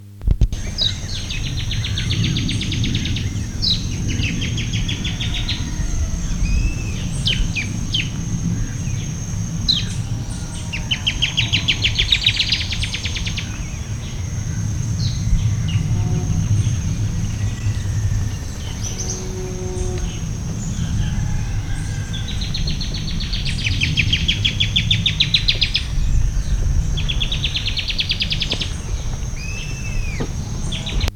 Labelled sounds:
Pacific Antwren (Myrmotherula pacifica)
- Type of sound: song
- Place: La Ye de la Laguna, near Bilsa (300 m asl), Ecuador
- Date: 2002-10-06 07:45
- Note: Perch height 5 m. Distance to mike: 8 m. Response to playback. Bird approached on playback. series of loudsongs by pair of birds. Habitat: , Secondary growth. Ref: EC04A375